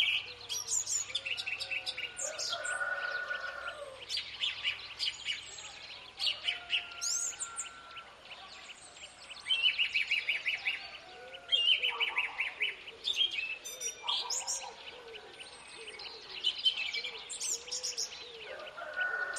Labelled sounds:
Song Thrush (Turdus philomelos)
- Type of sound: song